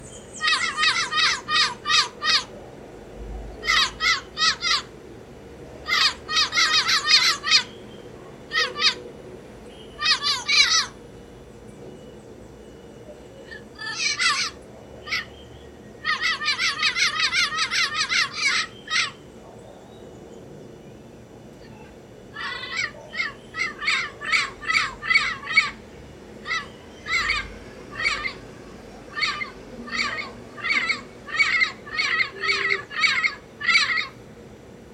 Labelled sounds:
Turquoise-fronted Amazon (Amazona aestiva)
- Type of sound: song
- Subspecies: aestiva
- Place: Jardim Icaraí, Niterói, Rio de Janeiro, Brazil
- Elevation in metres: 10
- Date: 2023-08-17 07:15